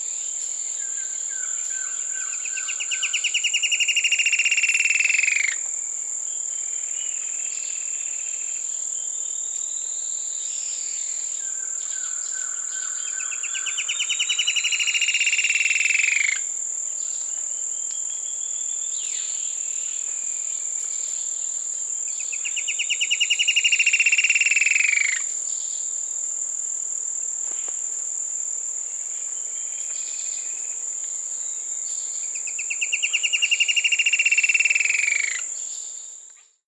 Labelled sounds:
Leaden Antwren (Myrmotherula assimilis)
- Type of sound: song
- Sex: male
- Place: Reserva Natural Palmarí, Rio Javarí, AM, Brazil
- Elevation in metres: 80
- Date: 2020-10-04 08:30